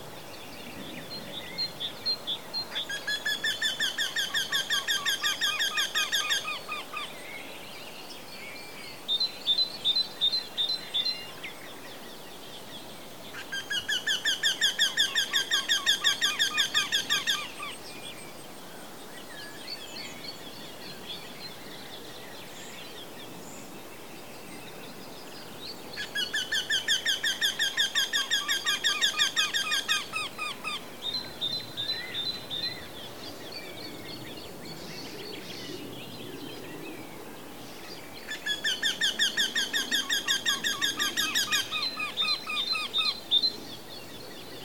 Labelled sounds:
Eurasian Wryneck (Jynx torquilla)
- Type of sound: duet, song
- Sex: male
- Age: adult
- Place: Niedermoorwiesen am Tegeler Fließ, Germany
- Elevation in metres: 50
- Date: 2023-05-07 07:30